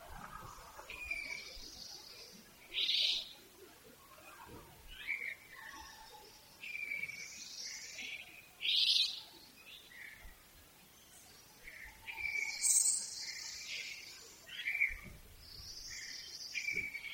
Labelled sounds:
Streaked Wren-Babbler (Gypsophila brevicaudata)
- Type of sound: call, song
- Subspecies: griseigularis
- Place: (Phnom Aoral) ឃុំ ត្រពាំងជោ, ស្រុកឱរ៉ាល់, ខេត្តកំពង់ស្ពឺ, Cambodia
- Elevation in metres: 1700
- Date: 2015-02-15 07:00